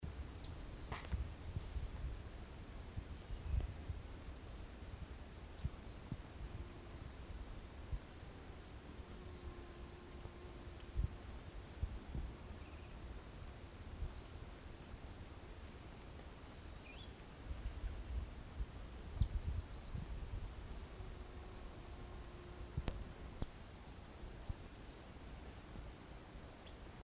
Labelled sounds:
Choco Warbler (Myiothlypis chlorophrys)
- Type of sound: song
- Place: 2.7km E Alto Tambo, Esmeraldas, Ecuador
- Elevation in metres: 890
- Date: 1997-07-28 08:30
- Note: Natural song from a bird possibly attending an army ant swarm